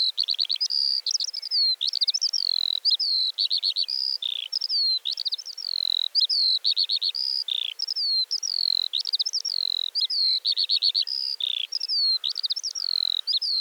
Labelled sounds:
Eurasian Skylark (Alauda arvensis)
- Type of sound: song